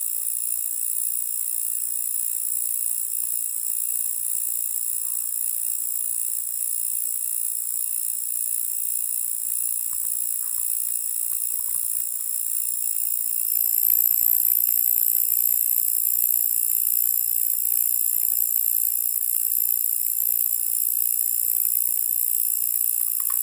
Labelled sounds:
Roesel’s Bush-cricket (Roeseliana roeselii)
- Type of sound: calling song